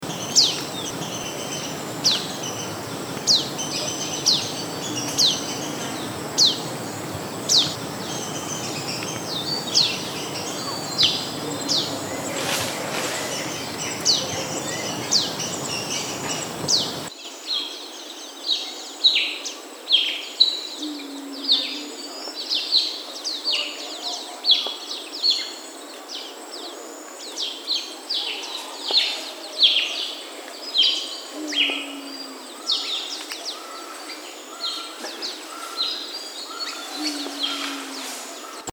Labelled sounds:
Ashy-bellied White-eye (Zosterops citrinella)
- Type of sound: call
- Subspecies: albiventris
- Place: Wetar, near Naumatong Village, Maluku, Indonesia
- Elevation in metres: 15
- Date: 2013-10-21 17:10